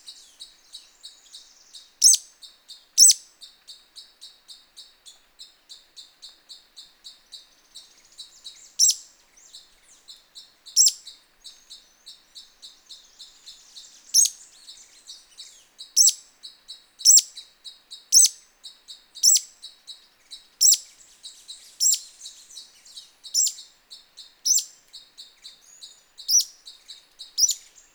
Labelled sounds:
Inca Flycatcher (Leptopogon taczanowskii)
- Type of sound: call